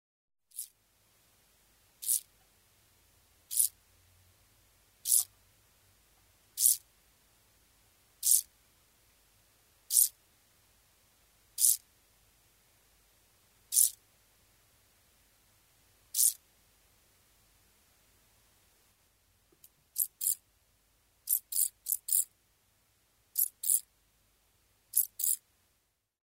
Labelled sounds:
Field Grasshopper (Chorthippus brunneus)
- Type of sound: song
- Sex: male
- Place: Amsterdam, Heemstedestraat (near Amsterdam), Amsterdam, Noord-Holland, Netherlands
- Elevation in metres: 0
- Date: 1993-07-25 20:00